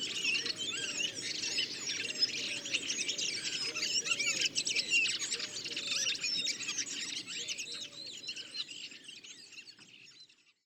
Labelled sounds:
Redwing (Turdus iliacus)
- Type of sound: song